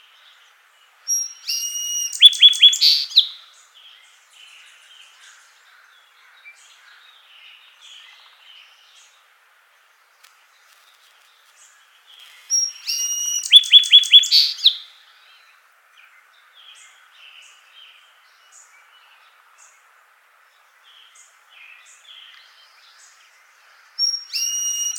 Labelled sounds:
Song Sparrow (Melospiza melodia)
- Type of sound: song